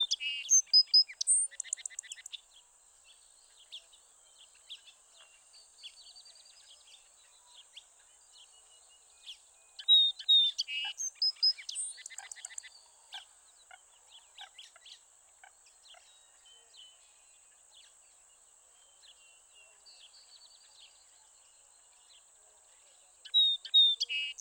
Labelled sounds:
Song Sparrow (Melospiza melodia)
- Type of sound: song
- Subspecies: mexicana
- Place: Mexico City, Federal District, laguna de San Gregorio Atpulco, Mexico
- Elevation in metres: 2200
- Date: 2019-06-01 10:30